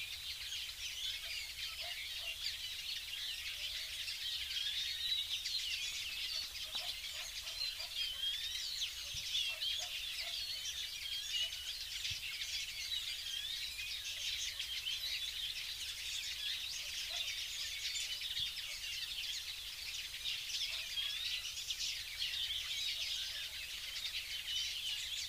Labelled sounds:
Common Linnet (Linaria cannabina)